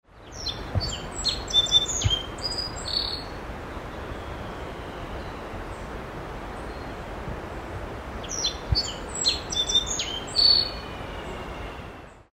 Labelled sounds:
Black-faced Bunting (Emberiza spodocephala)
- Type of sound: song
- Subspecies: personata
- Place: Yuzhno-Sakhalinsk, Gorod Yuzhno-Sakhalinsk, Sakhalin Oblast, Russian Federation
- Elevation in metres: 120
- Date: 2013-07-12 11:00